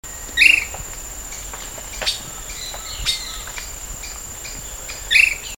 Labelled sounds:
Short-crested Flycatcher (Myiarchus ferox)
- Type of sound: song
- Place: Coesewijne, Suriname
- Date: 2005-05-28